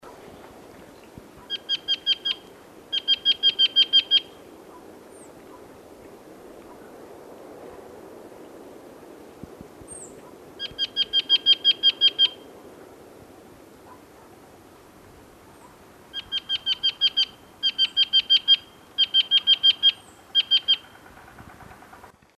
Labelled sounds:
Yunnan Nuthatch (Sitta yunnanensis)
- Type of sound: call
- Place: Pine forest north of Zhongdian, Yunnan Sheng, China
- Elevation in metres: 3200
- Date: 2008-06-04 10:20
- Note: Location is approximate. In pine forest around 3200m